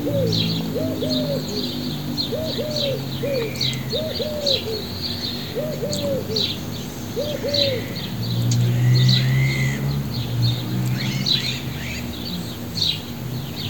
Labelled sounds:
Eurasian Collared Dove (Streptopelia decaocto)
- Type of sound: song